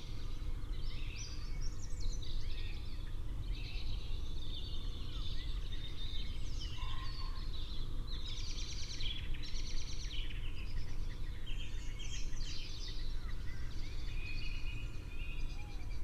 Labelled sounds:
Tawny Owl (Strix aluco)
- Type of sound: call